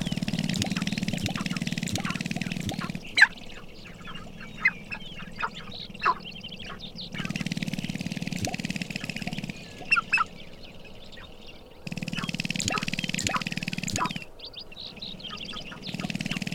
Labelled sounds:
Sharp-tailed Grouse (Tympanuchus phasianellus)